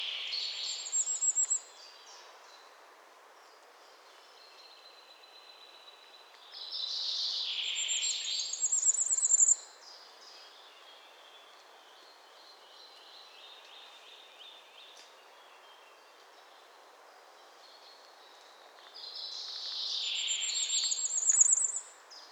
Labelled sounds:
Common Firecrest (Regulus ignicapilla)
- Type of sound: call, song
- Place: Moisson, Yvelines, Île-de-France, France
- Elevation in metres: 30
- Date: 2020-03-14 07:30